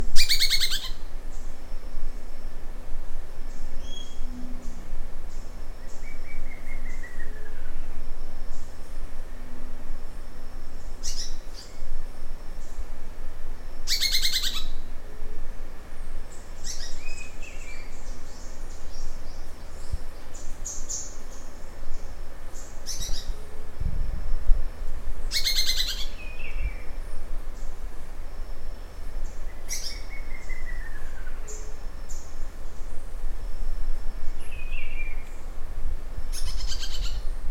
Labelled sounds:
White-throated Spadebill (Platyrinchus mystaceus)
- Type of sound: song
- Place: Perolândia, Goiás, Brazil
- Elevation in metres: 850
- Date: 2019-02-13 10:30